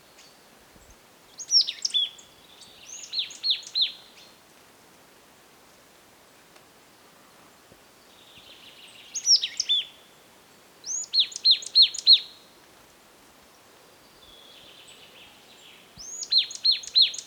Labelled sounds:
Marsh Tit (Poecile palustris)